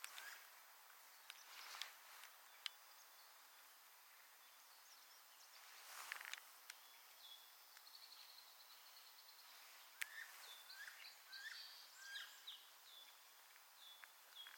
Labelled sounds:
Wood Duck (Aix sponsa)
- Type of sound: call